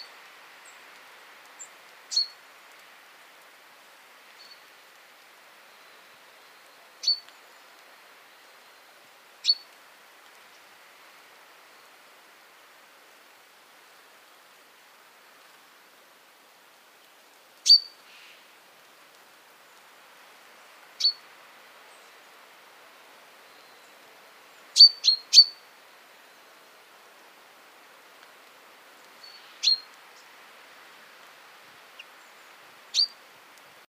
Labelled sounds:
Common Chaffinch (Fringilla coelebs)
- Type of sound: call